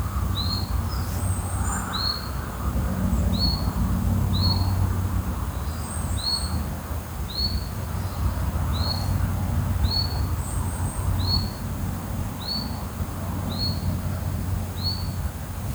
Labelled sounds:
Coal Tit (Periparus ater)
- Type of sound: call
- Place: Saint-Jean-d'Ormont, Vosges, Grand Est, France
- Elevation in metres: 500
- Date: 2023-08-11 11:30
- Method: in the hand
- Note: This was recorded in a mixed forest with rather old beeches and silver firs, and a bit spruce and oak but rather younger. Unedited record